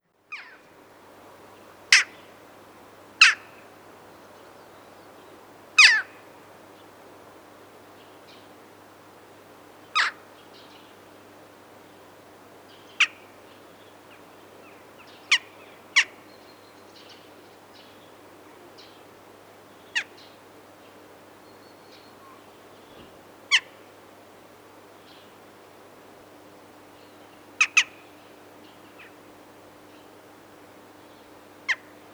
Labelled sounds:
Western Jackdaw (Coloeus monedula)
- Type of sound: call
- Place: Tartu, Tartu City, Tartu maakond, Estonia
- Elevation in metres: 60
- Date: 2021-11-14 07:00
- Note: Kjak- and kjaw-call. Bird in a tree. HPF